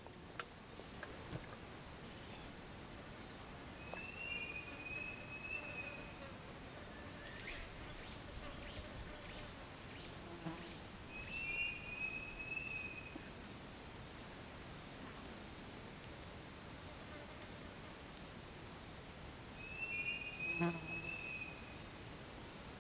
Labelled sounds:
Striped Cuckoo (Tapera naevia)
- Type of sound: song
- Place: Santa Cruz de Yamalá, San Luis, Honduras
- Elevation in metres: 850
- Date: 2012-08-03 09:00